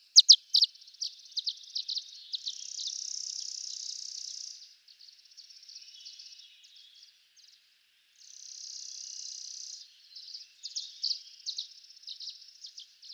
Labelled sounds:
Chipping Sparrow (Spizella passerina)
- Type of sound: song